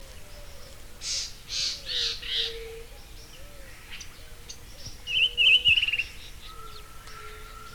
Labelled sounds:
Ashy-headed Greenlet (Hylophilus pectoralis)
- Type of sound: call, song
- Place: Pantanal, Pixaim area, Mato Grosso, Brazil
- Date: 2005-07-31 06:45
- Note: ID certainty 100%. (Archiv. tape 378 side B track 19 seq. A)